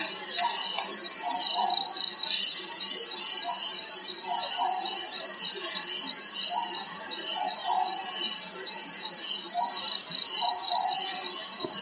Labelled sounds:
Oriental Scops Owl (Otus sunia)
- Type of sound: call
- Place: Mukkali, Silent Valley NP, Palakkad, Kerala, India
- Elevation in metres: 550
- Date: 2014-09-11 00:00